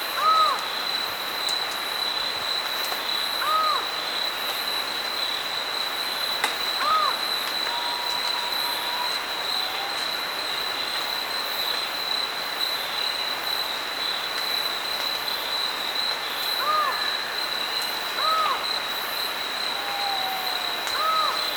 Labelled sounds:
Collared Forest Falcon (Micrastur semitorquatus)
- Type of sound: call